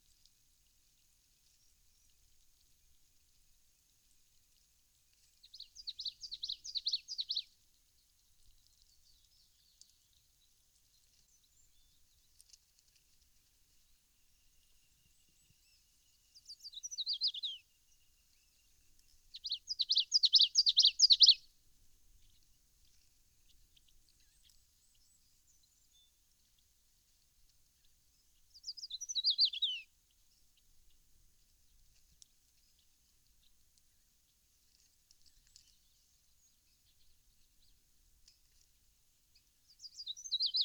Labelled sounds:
Common Yellowthroat (Geothlypis trichas)
- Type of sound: song